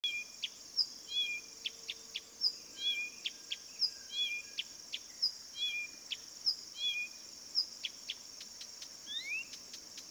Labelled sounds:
Blyth's Reed Warbler (Acrocephalus dumetorum)
- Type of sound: song
- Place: Neretas pagasts, Nereta Municipality, Latvia
- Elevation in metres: 100
- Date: 2017-06-18 00:29